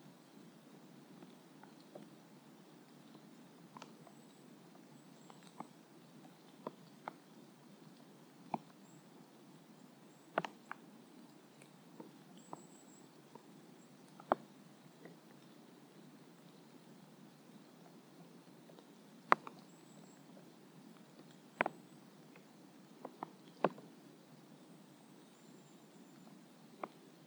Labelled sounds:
Goldcrest (Regulus regulus)
- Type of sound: call